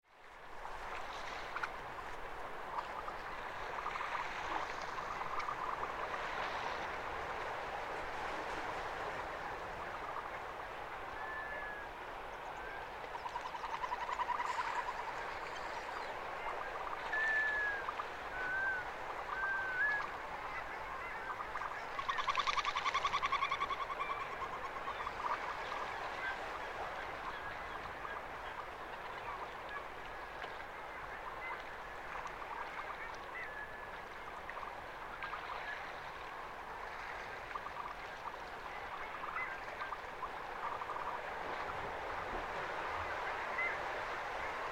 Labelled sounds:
Surf Scoter (Melanitta perspicillata)
- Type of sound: call
- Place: Avalon, Cape May County, New Jersey, United States
- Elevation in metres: 0
- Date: 2014-03-02 09:00